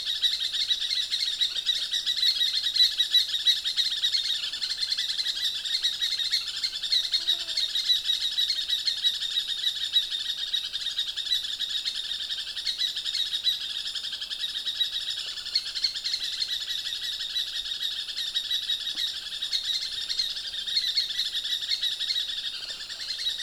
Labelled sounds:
Heart-spotted Woodpecker (Hemicircus canente)
- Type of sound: call